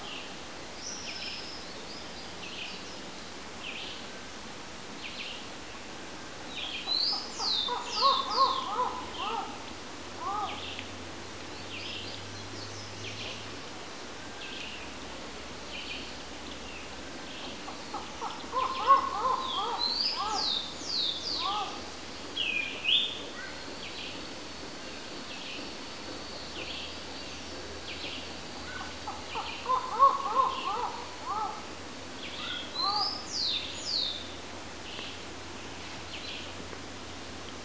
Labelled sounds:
Collared Forest Falcon (Micrastur semitorquatus)
- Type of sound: song